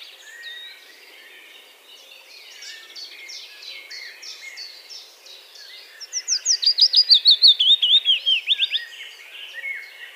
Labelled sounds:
Willow Warbler (Phylloscopus trochilus)
- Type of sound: song